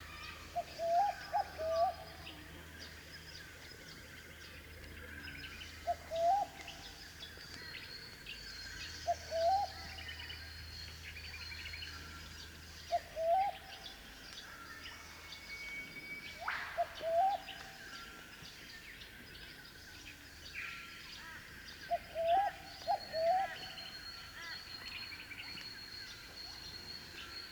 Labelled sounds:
Bar-shouldered Dove (Geopelia humeralis)
- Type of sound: song
- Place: Boompa, Fraser Coast Regional, Queensland, Australia
- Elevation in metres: 180
- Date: 2007-10-24 05:00